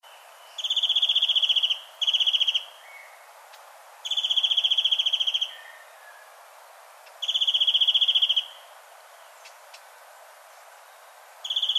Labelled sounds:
Trilling Gnatwren (Ramphocaenus melanurus)
- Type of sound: song
- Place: Intervales State Park. Carmo road, Brazil
- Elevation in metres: 700
- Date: 2016-09-13 08:15